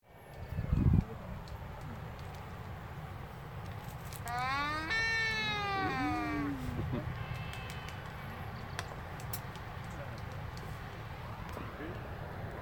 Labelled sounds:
Waved Albatross (Phoebastria irrorata)
- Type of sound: song
- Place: Espanola, Galápagos Islands, Ecuador
- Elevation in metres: 10
- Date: 2018-11-10 08:30